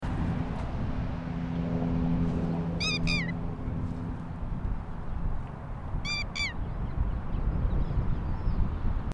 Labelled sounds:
Red-wattled Lapwing (Vanellus indicus)
- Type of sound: flight call
- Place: Dubai, Dubai, United Arab Emirates
- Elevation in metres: 0
- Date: 2021-11-15 18:00